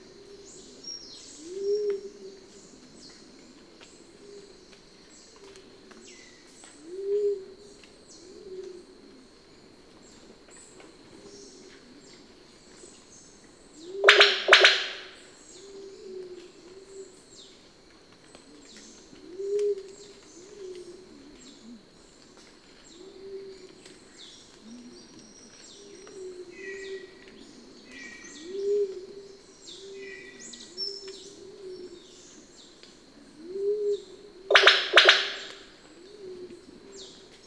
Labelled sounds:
Black Sicklebill (Epimachus fastosus)